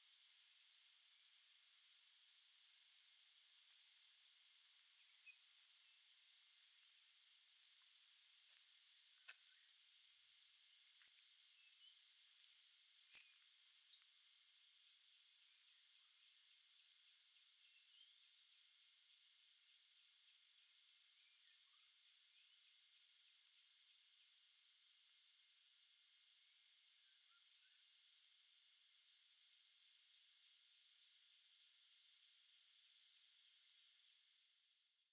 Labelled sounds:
Olive-backed Pipit (Anthus hodgsoni)